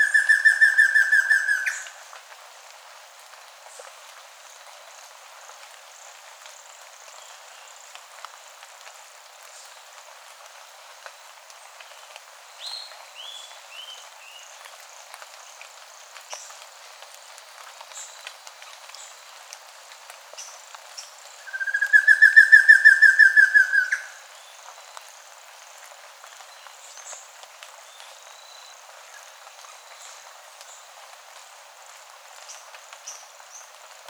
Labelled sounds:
Giant Antshrike (Batara cinerea)
- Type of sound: song